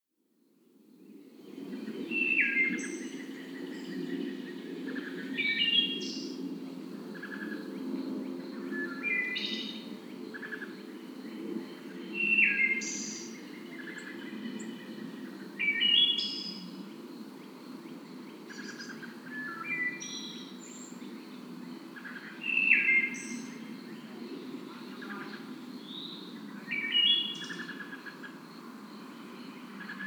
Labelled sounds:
Wood Thrush (Hylocichla mustelina)
- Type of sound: call, song
- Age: adult
- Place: Percy Warner Park (near Nashville), Davidson County, Tennessee, United States
- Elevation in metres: 220
- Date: 1999-04-25 10:00